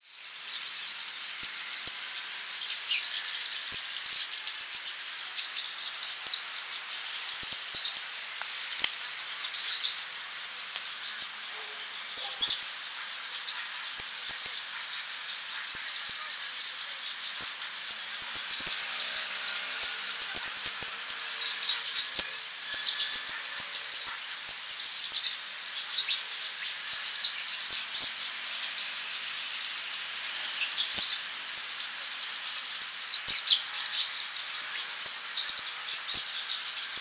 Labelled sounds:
Rosy Starling (Pastor roseus)
- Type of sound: call
- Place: Genova, Città Metropolitana di Genova, Liguria, Italy
- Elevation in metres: 10
- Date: 2021-05-29 16:50